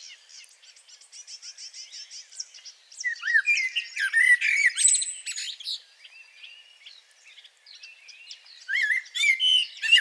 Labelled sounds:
Common Blackbird (Turdus merula)
- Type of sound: song